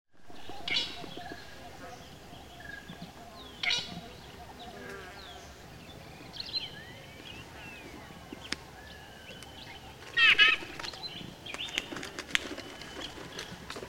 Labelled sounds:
White-crested Helmetshrike (Prionops plumatus)
- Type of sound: call
- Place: Kiang West, Lower River, Gambia
- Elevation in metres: 40
- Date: 2018-06-22 08:00